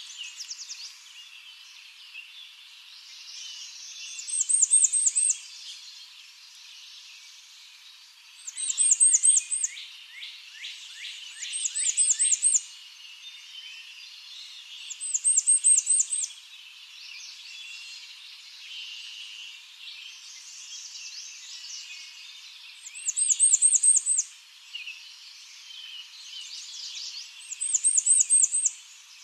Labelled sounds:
Cape May Warbler (Setophaga tigrina)
- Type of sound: song